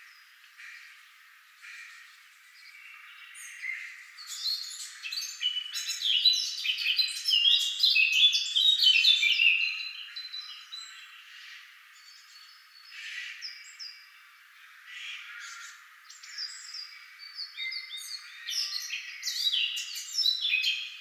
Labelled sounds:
Eurasian Blackcap (Sylvia atricapilla)
- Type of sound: song